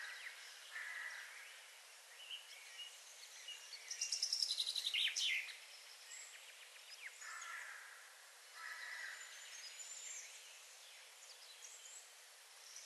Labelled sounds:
Greater Spotted Eagle (Clanga clanga)
- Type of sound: call